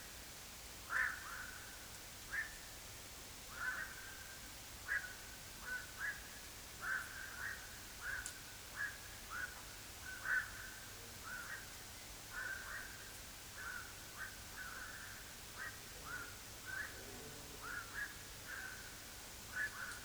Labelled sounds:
Black-crowned Night Heron (Nycticorax nycticorax)
- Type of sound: nocturnal flight call
- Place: Guerfand, Saône-et-Loire, Bourgogne-Franche-Comté, France
- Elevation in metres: 200
- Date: 2020-09-14 01:30
- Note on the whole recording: Large groupe of migrating birds